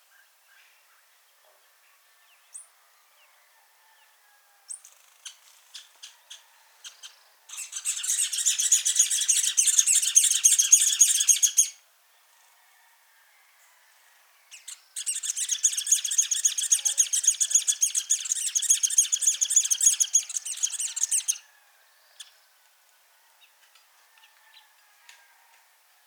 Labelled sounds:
Stripe-headed Sparrow (Peucaea ruficauda)
- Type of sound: call, duet
- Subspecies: acuminata
- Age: adult
- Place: Tres de Mayo, Emiliano Zapata, Morelos, Mexico
- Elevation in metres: 1500
- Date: 2020-07-26 08:00